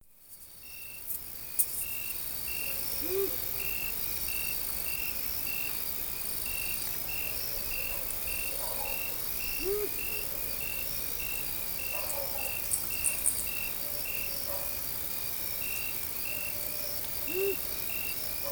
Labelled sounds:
Stygian Owl (Asio stygius)
- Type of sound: song
- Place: San Pedro, Misiónes, Argentina
- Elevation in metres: 550
- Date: 2017-05-28 21:30
- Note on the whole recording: Individuo registrado por Javier Wioneczak en el Complejo Der Wald en cercanías de San Pedro-Misiones. Se manifestó de manera espontánea perchando en un pino aproximadamente a 10 metros de altura con respecto al suelo. Se utilizó un Motorloa G3 + la aplicación de Android RecForgeII para realizar esta grabación